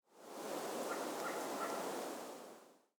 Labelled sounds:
Long-eared Owl (Asio otus)
- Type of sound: alarm call
- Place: Makarud, Mazandaran Province, Iran
- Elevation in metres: 1400
- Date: 2022-04-19 04:40